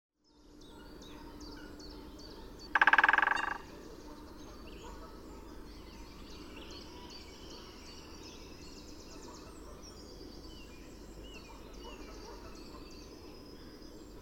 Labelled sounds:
Great Spotted Woodpecker (Dendrocopos major)
- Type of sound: drumming
- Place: Broek De Naeyer (near Willebroek), Antwerpen, Vlaanderen, Belgium
- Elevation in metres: 0
- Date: 2021-02-28 08:00